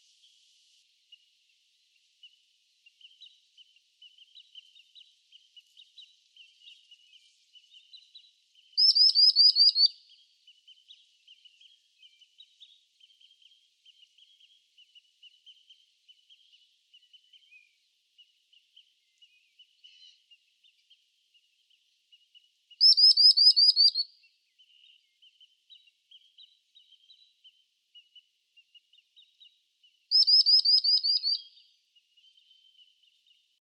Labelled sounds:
Common Sandpiper (Actitis hypoleucos)
- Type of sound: call